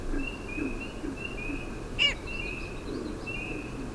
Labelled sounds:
Least Bittern (Ixobrychus exilis)
- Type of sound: nocturnal flight call
- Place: Township Of Cavan Monaghan (near Millbrook), Peterborough County, Ontario, Canada
- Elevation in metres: 260
- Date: 2023-05-24 03:00
- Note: 150 ms, 3 kHz max., unusually loud and clear